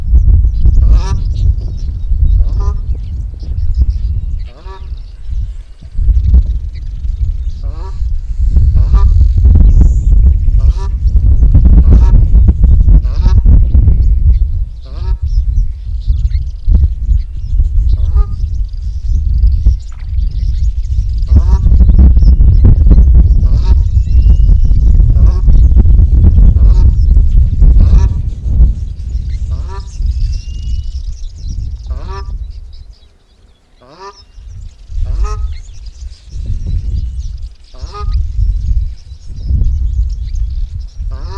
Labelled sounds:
South African Shelduck (Tadorna cana)
- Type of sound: call
- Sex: male
- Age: adult
- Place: Meriba Quarry, Jagersfontein rd, Bloemfontein, South Africa
- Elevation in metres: 1300
- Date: 2023-10-15 10:30